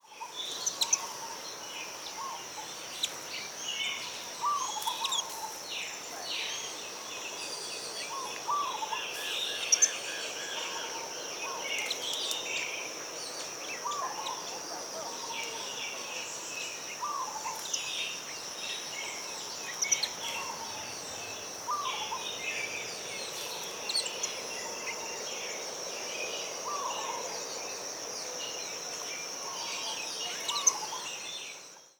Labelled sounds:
Reunion Grey White-eye (Zosterops borbonicus)
- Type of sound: call
- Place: Forêt Domaniale de Saint-Paul, Saint-Paul, Reunion Island, France
- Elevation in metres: 10
- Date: 2017-09-25 07:50